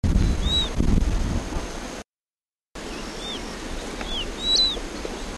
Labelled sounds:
Grey Monjita (Nengetus cinereus)
- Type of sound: call
- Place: Aguará Ñu, Canindeyú, Paraguay
- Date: 1997-11-15